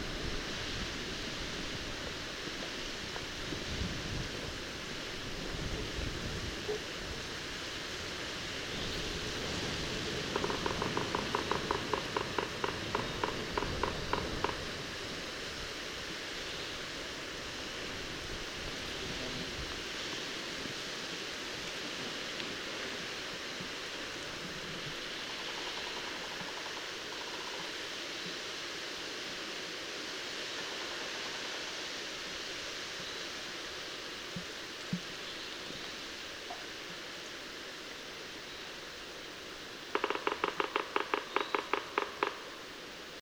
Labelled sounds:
Yellow-bellied Sapsucker (Sphyrapicus varius)
- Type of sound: drumming